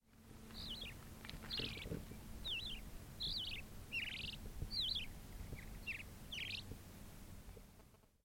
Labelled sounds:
Desert Lark (Ammomanes deserti)
- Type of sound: song
- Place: Kuldhar, Jaisalmer, Rajasthan, India
- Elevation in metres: 260
- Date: 2016-12-29 10:00